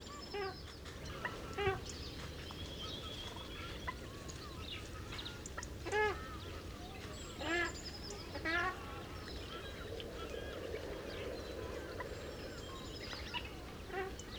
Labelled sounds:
Western Swamphen (Porphyrio porphyrio)
- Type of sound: call
- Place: Vega de Toledo (near La Puebla de Montalbán), Toledo, Castile-La Mancha, Spain
- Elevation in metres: 420
- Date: 2024-01-23 16:00